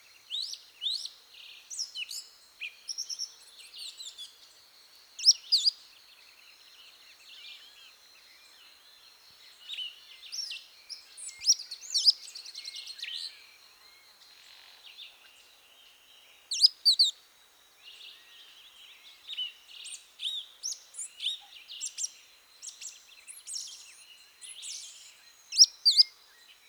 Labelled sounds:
Grey Elaenia (Myiopagis caniceps)
- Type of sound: call